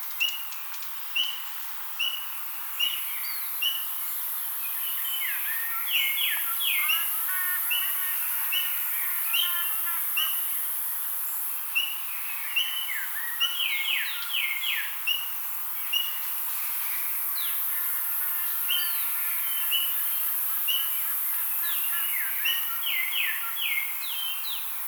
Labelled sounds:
African Hill Babbler (Sylvia abyssinica)
- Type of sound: song